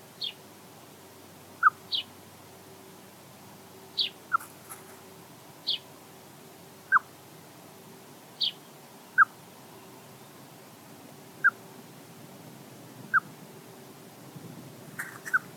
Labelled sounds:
Eurasian Tree Sparrow (Passer montanus)
- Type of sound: call